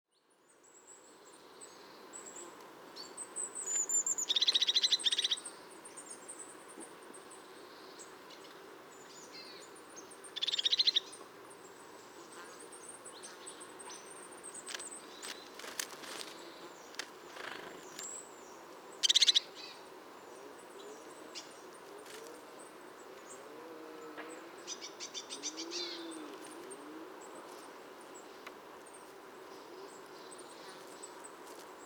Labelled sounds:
European Crested Tit (Lophophanes cristatus)
- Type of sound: call
- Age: juvenile
- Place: Almö, Almnäs Hjo Västergötland, Sweden
- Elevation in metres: 190
- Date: 2013-07-31 07:48